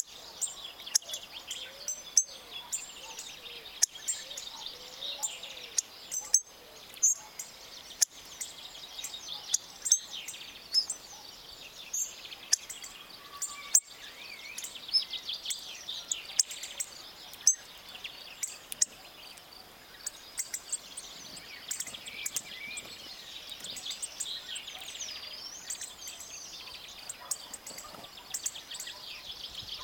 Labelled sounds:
Hawfinch (Coccothraustes coccothraustes)
- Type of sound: call